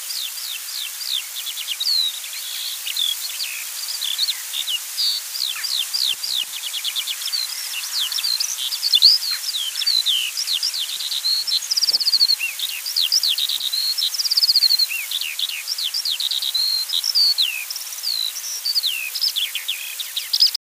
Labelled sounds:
Eurasian Skylark (Alauda arvensis)
- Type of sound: song
- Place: Pléhédel, Côtes-d'Armor, Bretagne, France
- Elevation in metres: 100
- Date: 2020-06-28 12:30